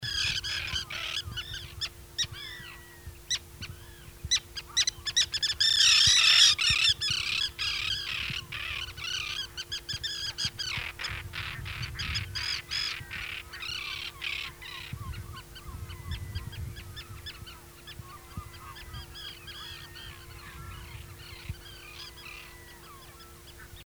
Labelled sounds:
Common Tern (Sterna hirundo)
- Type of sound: calls of 3 birds in chase
- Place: Hallands Väderö, Sweden
- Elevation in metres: 5
- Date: 2010-05-28 08:30